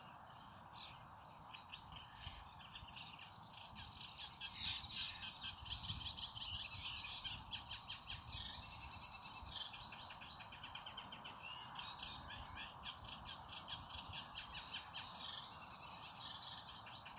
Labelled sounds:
Eurasian Reed Warbler (Acrocephalus scirpaceus)
- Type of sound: song